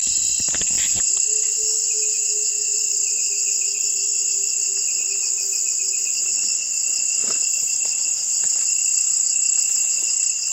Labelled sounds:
Black-throated Coucal (Centropus leucogaster)
- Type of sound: song
- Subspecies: leucogaster
- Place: Walk into 'Abrafo forest'. From track W of R82. Near Odumase Abrafo. Near Kakum NP, Twifo, Central, Ghana
- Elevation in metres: 190
- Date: 2017-11-25 18:06